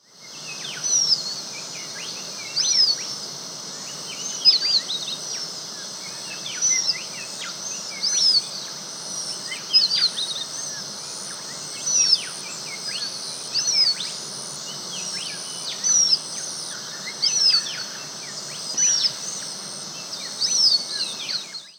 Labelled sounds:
Red Avadavat (Amandava amandava)
- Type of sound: song
- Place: Pipeline track, Colo y Suva, Viti Levu, Fiji
- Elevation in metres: 200
- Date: 2017-04-02 09:00